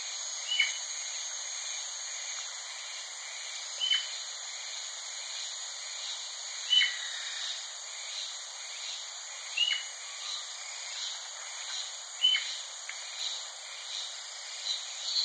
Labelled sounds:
Amazonian Royal Flycatcher (Onychorhynchus coronatus)
- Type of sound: call
- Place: Cristalino Jungle Lodge, MT, Brazil
- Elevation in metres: 260
- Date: 2017-08-10 08:30